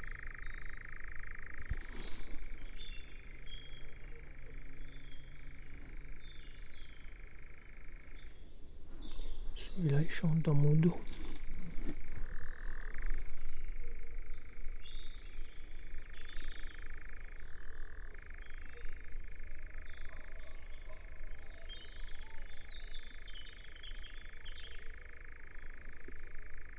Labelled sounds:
European Nightjar (Caprimulgus europaeus)
- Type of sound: song